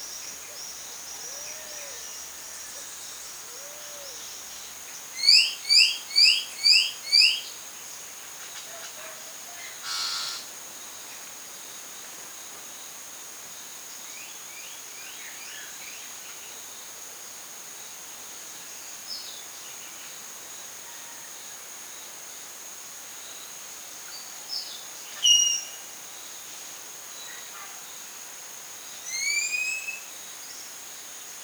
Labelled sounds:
Great-tailed Grackle (Quiscalus mexicanus)
- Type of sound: song